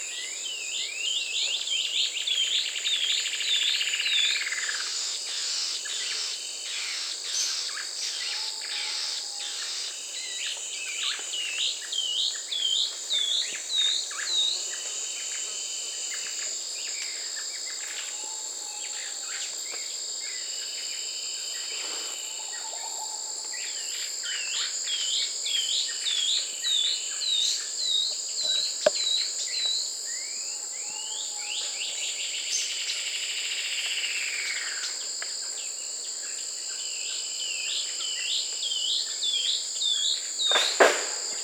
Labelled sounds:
Long-winged Antwren (Myrmotherula longipennis)
- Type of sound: song
- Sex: male
- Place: Sendero Belisario, Yasuní NP, Orellana, Ecuador
- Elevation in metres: 240
- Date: 2022-01-12 08:30